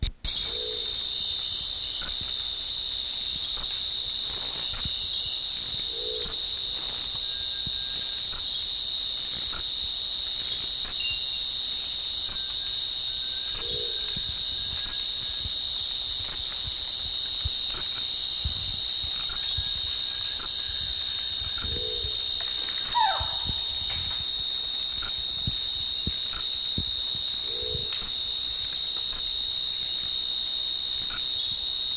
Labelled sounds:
Crested Owl (Lophostrix cristata)
- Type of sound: song
- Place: Lower Rio Caura area, Bolivar 50 -, Venezuela
- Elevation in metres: 100
- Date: 1993-10-30